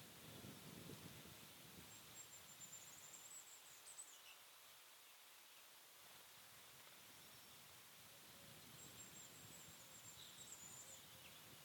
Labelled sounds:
Common Firecrest (Regulus ignicapilla)